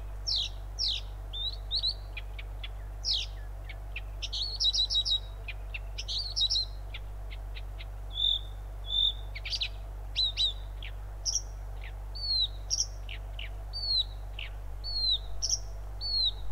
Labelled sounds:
Blyth's Reed Warbler (Acrocephalus dumetorum)